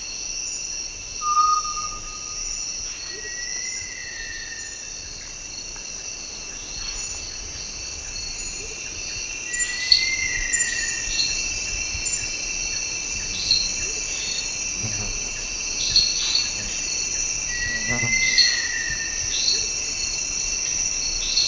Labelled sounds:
Grey Tinamou (Tinamus tao)
- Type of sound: call
- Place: Noel Kempff Mercado National Park, Huanchaca Dos, Bolivia
- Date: 2002-11-12 18:30
- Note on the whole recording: Distance to mike: 40 m. three widely spaced calls, probably by male. Habitat: Evergreen lowland forest, Gallery forest. Ref: NKM08A129